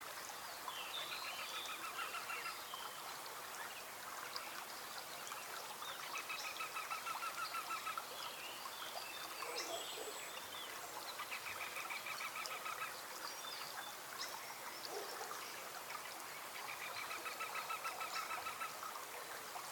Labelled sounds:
Eurasian Wryneck (Jynx torquilla)
- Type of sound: song
- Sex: male
- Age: adult
- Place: Córdoba, Córdoba, Andalusia, Spain
- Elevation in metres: 500
- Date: 2022-12-20
- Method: in the hand
- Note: atípico canto de un macho invernante. Investigaciones recientes desvelaron que una no desdeñable población inverna en el sur de la Península Ibérica. El hábitat, fuertemente umbrío, consiste en un bosque de tipo mediterráneo con matorral variado y en las orillas de un arroyo temporal hay árboles de ribera y un par de almendros